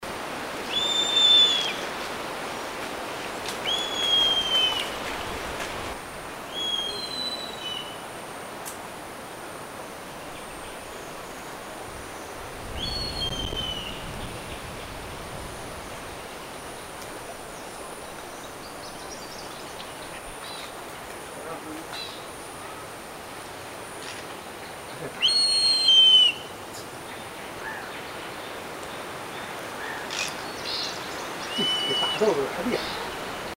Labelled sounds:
Madagascar Harrier-Hawk (Polyboroides radiatus)
- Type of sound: call
- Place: Parc Mosa, Ifaty, Toliara, Madagascar
- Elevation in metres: 20
- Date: 2013-11-28 18:30